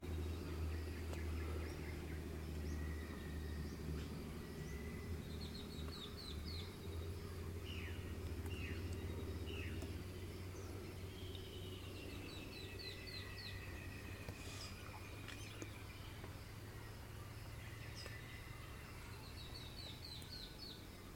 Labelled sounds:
Black-throated Antbird (Myrmophylax atrothorax)
- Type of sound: song
- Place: Feijó, Acre - Gleba Afluente, Brazil
- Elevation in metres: 220
- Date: 2017-08-19 06:15